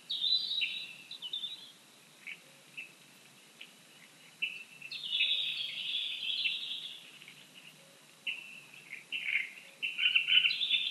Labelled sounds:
Water Rail (Rallus aquaticus)
- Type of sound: song